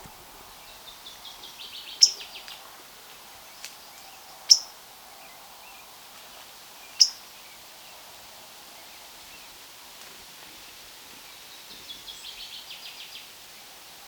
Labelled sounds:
Northern Waterthrush (Parkesia noveboracensis)
- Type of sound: call, song
- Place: Fire Brand Pass trail, GNP, Glacier County, Montana, United States
- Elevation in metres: 1600
- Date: 2017-06-25 14:21